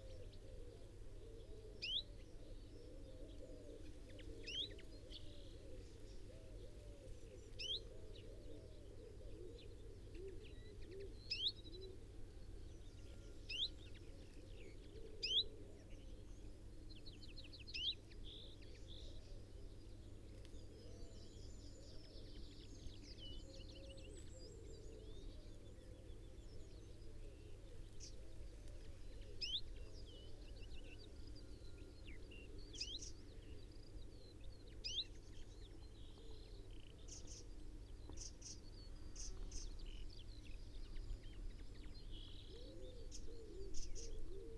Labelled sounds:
Common Chiffchaff (Phylloscopus collybita)
- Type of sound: call